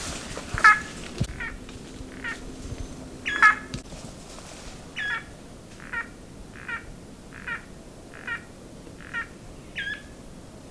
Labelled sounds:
Rio de Janeiro Antbird (Cercomacra brasiliana)
- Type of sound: call
- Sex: male
- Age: adult
- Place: Botanical Garden UFJF (near Juiz de Fora), Juiz de Fora, Minas Gerais, Brazil
- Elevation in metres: 700
- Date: 2020-07-07 09:42